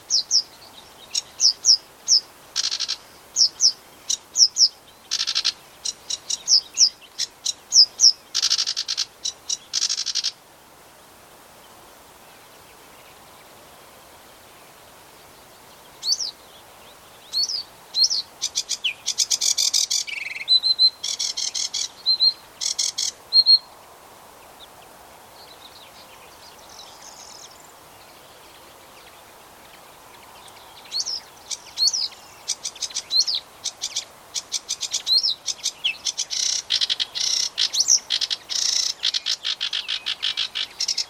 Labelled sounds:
Sedge Warbler (Acrocephalus schoenobaenus)
- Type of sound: song